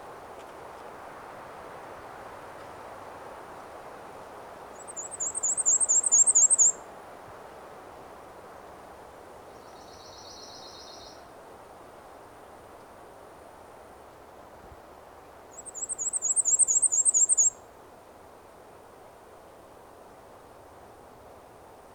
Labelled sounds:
Black-and-white Warbler (Mniotilta varia)
- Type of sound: song